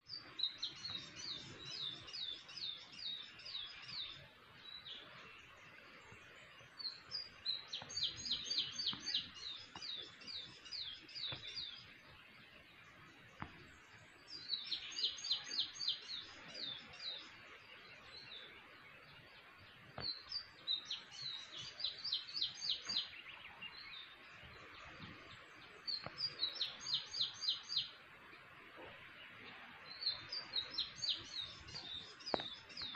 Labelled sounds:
Collared Sunbird (Hedydipna collaris)
- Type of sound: call
- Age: adult
- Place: Fish Eagle point, Mkinga, Tanga, Tanzania
- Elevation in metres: 0
- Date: 2022-10-01 6:05